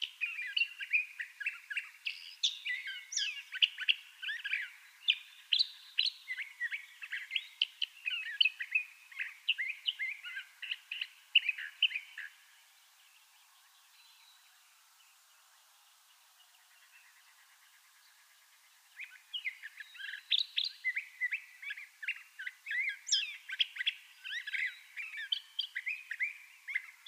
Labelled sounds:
Curve-billed Thrasher (Toxostoma curvirostre)
- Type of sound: song